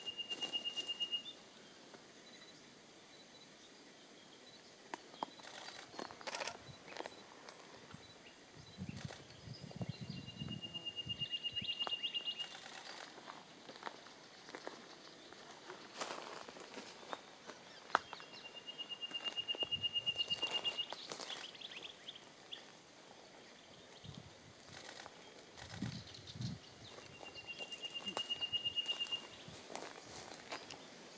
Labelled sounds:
Chestnut Quail-thrush (Cinclosoma castanotum)
- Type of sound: song